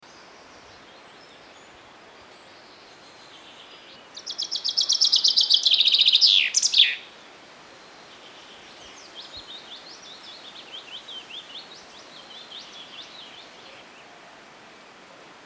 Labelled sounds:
Common Chaffinch (Fringilla coelebs)
- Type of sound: song
- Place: Dinas RSPB Reserve, United Kingdom
- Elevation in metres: 200
- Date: 2018-06-12 17:00